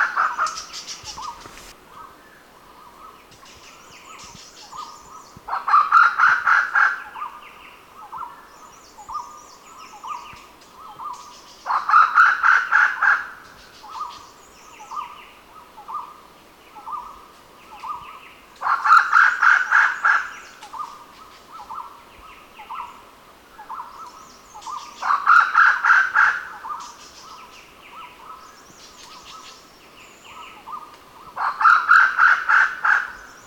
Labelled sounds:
Grey Peacock-Pheasant (Polyplectron bicalcaratum)
- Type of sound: call